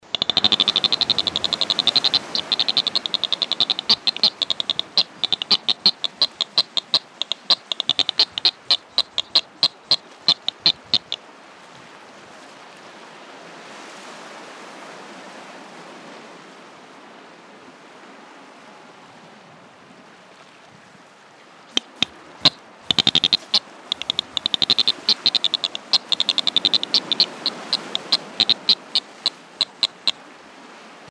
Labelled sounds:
Atlantic Yellow-nosed Albatross (Thalassarche chlororhynchos)
- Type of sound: alarm call, song
- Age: adult
- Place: Tristan da Cunha, South Africa
- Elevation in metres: 400
- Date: 1988-10-25 10:00